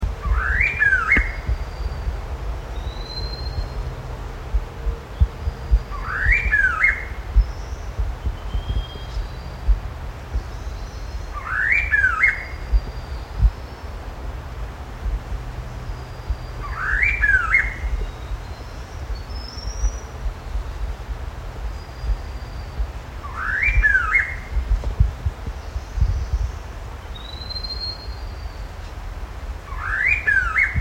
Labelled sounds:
Silver-eared Laughingthrush (Trochalopteron melanostigma)
- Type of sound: song
- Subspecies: melanostigma
- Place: Doi Inthanon, Thailand
- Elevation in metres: 2500
- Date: 1994-12-28 09:00